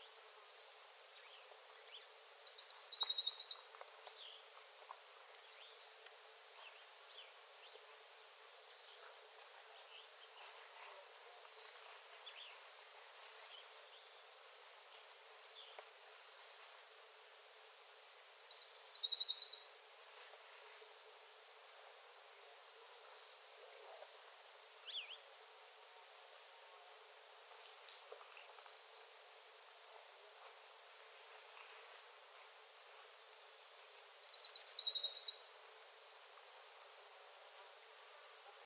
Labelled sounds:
Colima Warbler (Leiothlypis crissalis)
- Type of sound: song